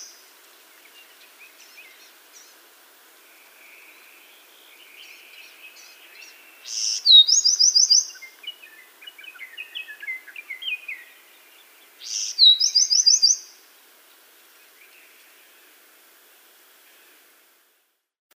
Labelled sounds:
Bewick's Wren (Thryomanes bewickii)